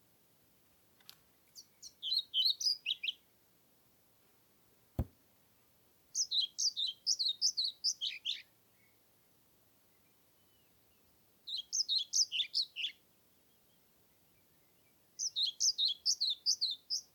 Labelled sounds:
European Pied Flycatcher (Ficedula hypoleuca)
- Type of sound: song